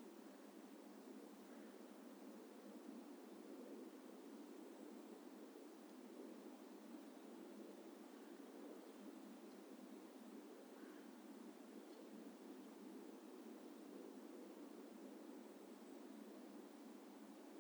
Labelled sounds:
Goldcrest (Regulus regulus)
- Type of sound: call